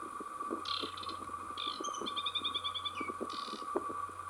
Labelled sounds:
Aquatic Warbler (Acrocephalus paludicola)
- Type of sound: song
- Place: Gmina Trzcianne, Powiat moniecki, podlaskie, Poland
- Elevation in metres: 100
- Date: 2017-05-12 16:30